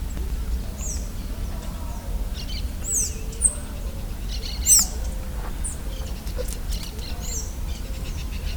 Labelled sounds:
Sayaca Tanager (Thraupis sayaca)
- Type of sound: call
- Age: adult
- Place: Sede campestre da ADUFG, Hidrolândia, Goiás, Brazil
- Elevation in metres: 750
- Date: 2023-06-24 7:15
- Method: in the hand